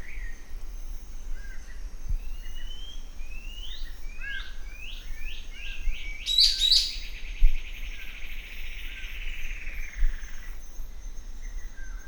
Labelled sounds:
Black-billed Scythebill (Campylorhamphus falcularius)